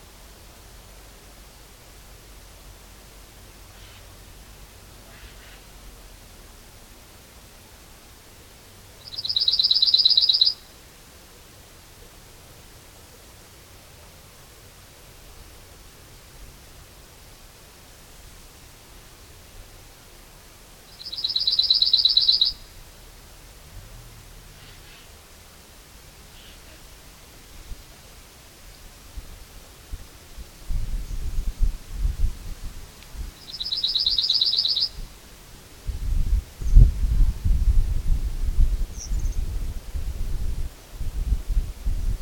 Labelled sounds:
Cirl Bunting (Emberiza cirlus)
- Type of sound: song